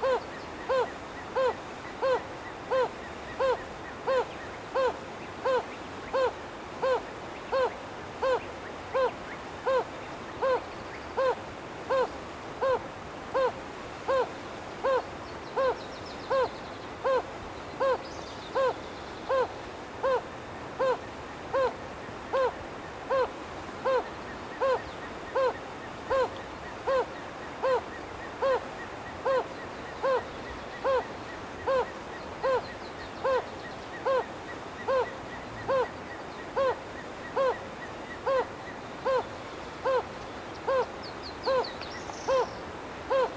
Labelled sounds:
Jocotoco Antpitta (Grallaria ridgelyi)